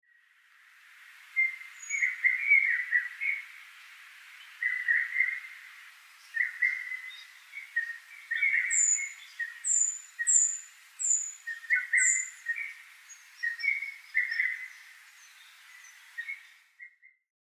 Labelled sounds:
Bar-tailed Treecreeper (Certhia himalayana)
- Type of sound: call
- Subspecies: yunnanensis
- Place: Heilongtan Park, Lijiang, Yunnan, China
- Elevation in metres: 2400
- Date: 2021-07-12 14:00